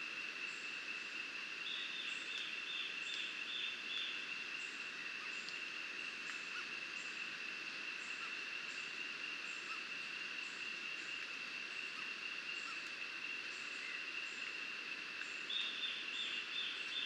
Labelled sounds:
Yellow-billed Jacamar (Galbula albirostris)